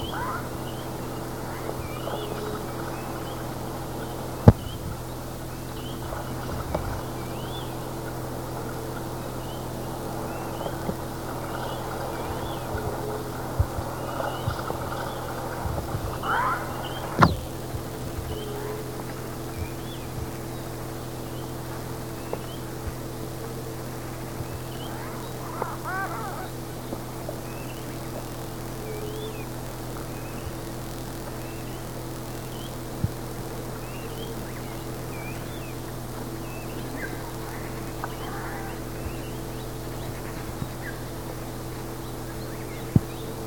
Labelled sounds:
Greater Pewee (Contopus pertinax)
- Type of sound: call